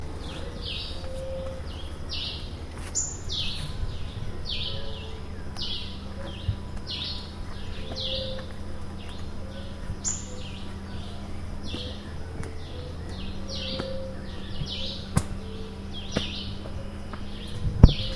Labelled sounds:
Chivi Vireo (Vireo chivi)
- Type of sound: call, song
- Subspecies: griseobarbatus
- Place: Manglares Churute NR, Guayas, Ecuador
- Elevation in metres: 30
- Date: 2020-02-13 10:53